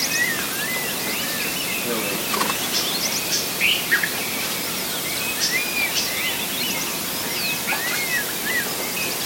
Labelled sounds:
Crested Serpent Eagle (Spilornis cheela)
- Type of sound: song
- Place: Kalavande, Chiplun, India
- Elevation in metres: 130
- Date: 2011-05-01 09:37